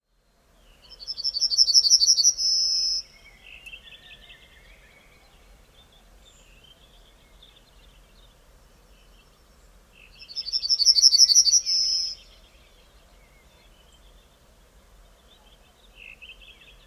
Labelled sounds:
Yellowhammer (Emberiza citrinella)
- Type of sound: song
- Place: Umeå stad, Västerbottens län, Sweden
- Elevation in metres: 10
- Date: 2020-06-13 07:00